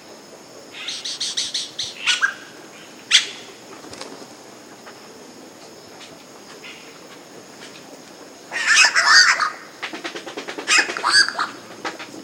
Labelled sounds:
Yellow-rumped Cacique (Cacicus cela)